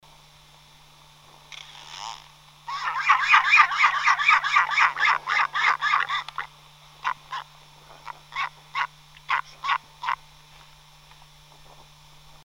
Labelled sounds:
Southern Royal Albatross (Diomedea epomophora)
- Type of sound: call
- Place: Campbell Island, New Zealand
- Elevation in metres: 250
- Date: 2000-12-02 09:40